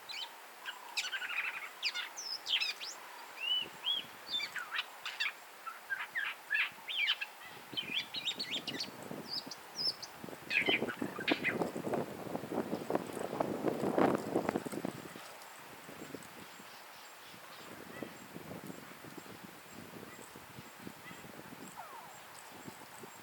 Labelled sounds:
Mocking Cliff Chat (Thamnolaea cinnamomeiventris)